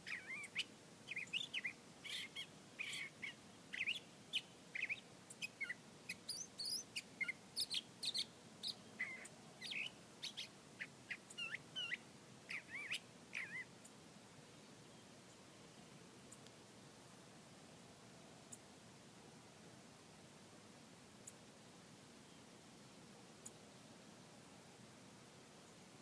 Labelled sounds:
California Thrasher (Toxostoma redivivum)
- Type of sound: song